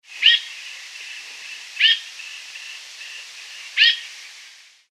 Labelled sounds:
Austral Thrush (Turdus falcklandii)
- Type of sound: call
- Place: PN Lago Puelo, Chubut, Argentina